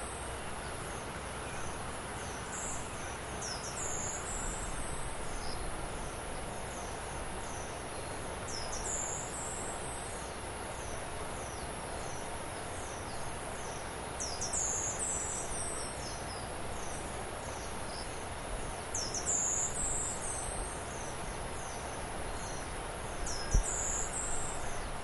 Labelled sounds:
Orange-billed Sparrow (Arremon aurantiirostris)
- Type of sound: song